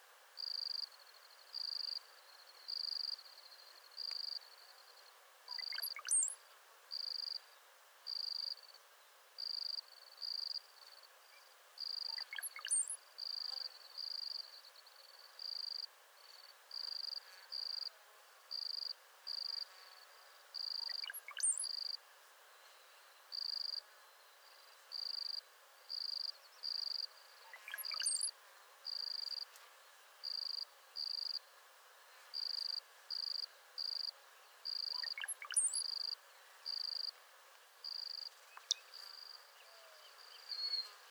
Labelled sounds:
Brown-headed Cowbird (Molothrus ater)